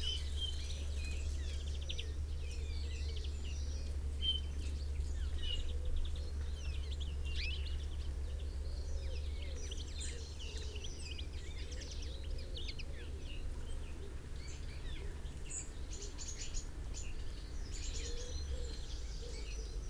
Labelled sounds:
Eurasian Bullfinch (Pyrrhula pyrrhula)
- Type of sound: call